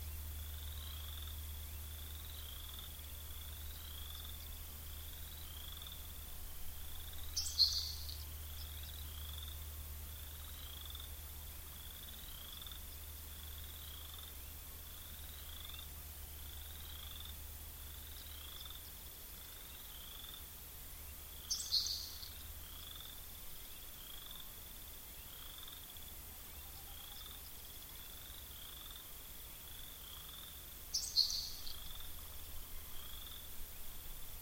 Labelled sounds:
Nelson's Sparrow (Ammospiza nelsoni)
- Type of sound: song